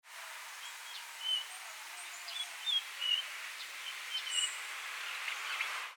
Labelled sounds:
White-starred Robin (Pogonocichla stellata)
- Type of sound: song
- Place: Echuya Central Forest Reserve, Kabale, Western Region, Uganda
- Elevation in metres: 2400
- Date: 2015-02-25 08:48